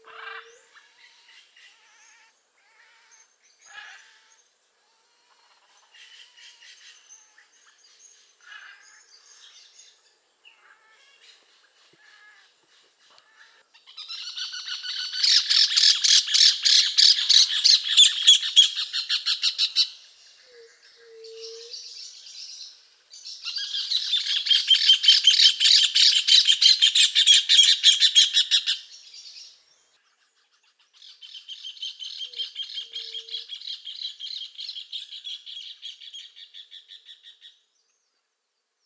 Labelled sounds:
Rufous Hornero (Furnarius rufus)